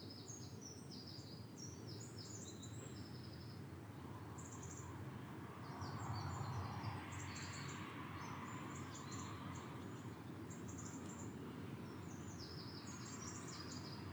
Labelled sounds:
Eurasian Blue Tit (Cyanistes caeruleus)
- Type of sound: call